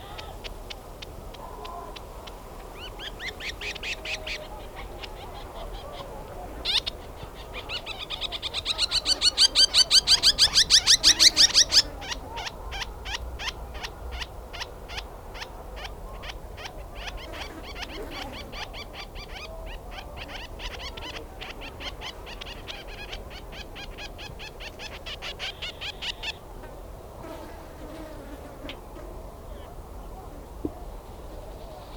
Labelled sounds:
Scissor-tailed Kite (Chelictinia riocourii)